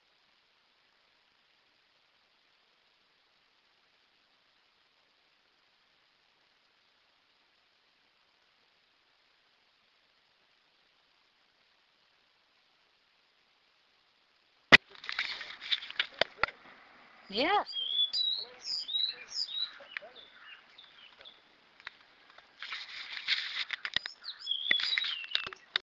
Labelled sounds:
White-bellied Blue Robin (Sholicola albiventris)
- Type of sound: song